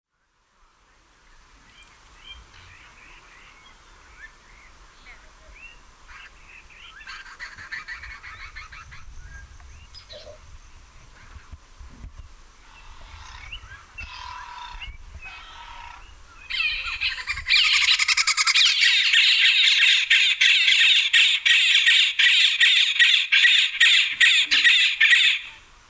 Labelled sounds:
Black-lored Babbler (Turdoides sharpei)
- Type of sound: call
- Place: Tarangire National Park, Manyara, Tanzania
- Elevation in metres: 1200
- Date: 2011-11-11 17:58